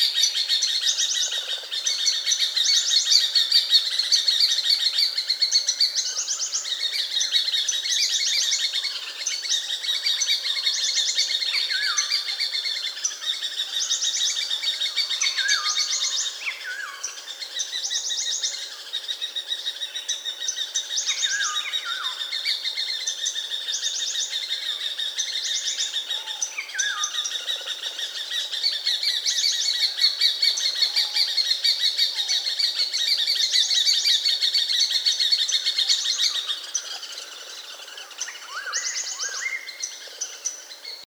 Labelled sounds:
Heart-spotted Woodpecker (Hemicircus canente)
- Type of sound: call